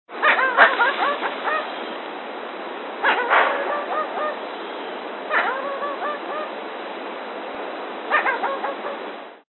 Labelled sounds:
Dusky-legged Guan (Penelope obscura)
- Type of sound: song
- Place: PN Itatiaia, Rio de Janeiro, Brazil
- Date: 2000-07-20